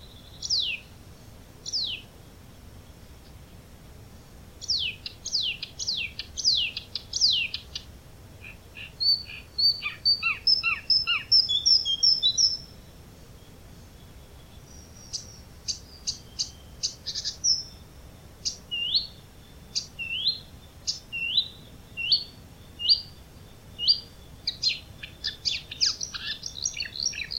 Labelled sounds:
Marsh Warbler (Acrocephalus palustris)
- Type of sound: song